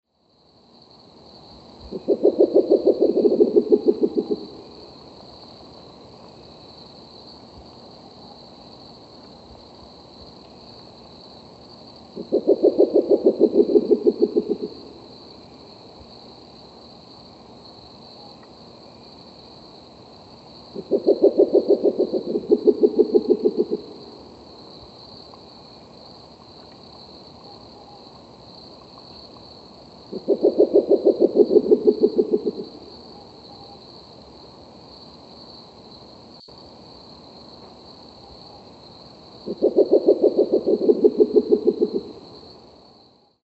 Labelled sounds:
Spectacled Owl (Pulsatrix perspicillata)
- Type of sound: song
- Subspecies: boliviana
- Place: Acambuco, Tartagal, Salta, Argentina
- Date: 2005-02-10